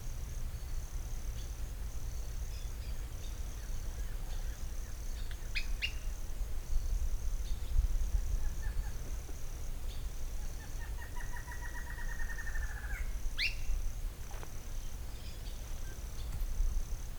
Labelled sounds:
Chestnut-backed Antshrike (Thamnophilus palliatus)
- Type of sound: song